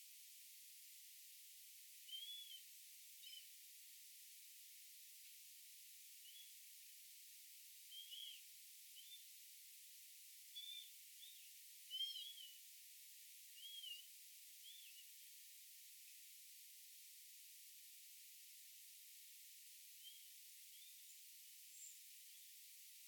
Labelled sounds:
Northern Lapwing (Vanellus vanellus)
- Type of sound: nocturnal flight call
- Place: Nijmegen, Nijmegen, Gelderland, Netherlands
- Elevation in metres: 30
- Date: 2020-10-13 01:13